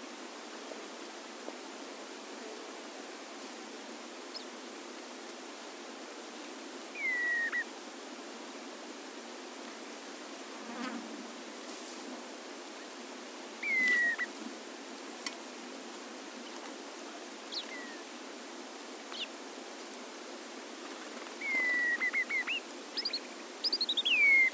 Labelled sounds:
Common Babbler (Argya caudata)